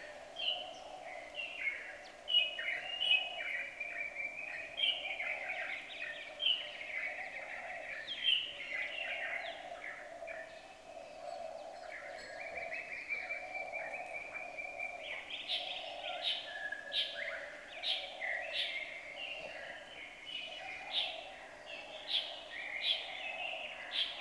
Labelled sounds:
Light-vented Bulbul (Pycnonotus sinensis)